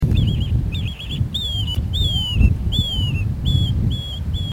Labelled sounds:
Shining Bronze Cuckoo (Chrysococcyx lucidus)
- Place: Attwood, City of Hume, Victoria, Australia
- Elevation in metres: 80
- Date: 2021-09-29 09:30
- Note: A bird heard calling in woodlands at the Wright street retarding basin. I think it is a Shining Bronze-cuckoo but Horsefield's Bronze-cuckoo was also present